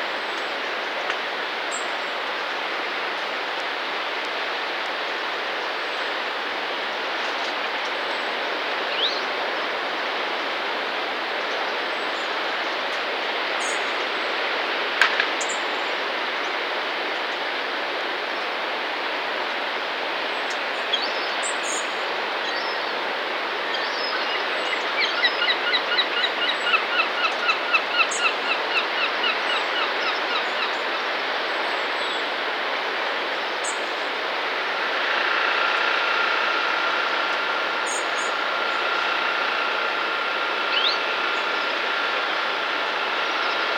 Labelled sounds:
Common Rosefinch (Carpodacus erythrinus)
- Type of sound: call